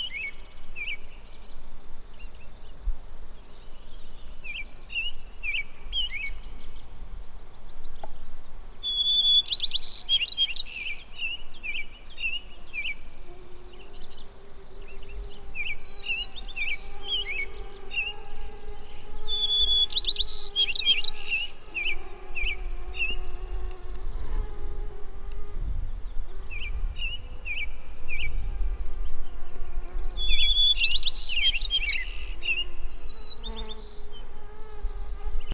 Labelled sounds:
White-crowned Sparrow (Zonotrichia leucophrys)
- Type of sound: song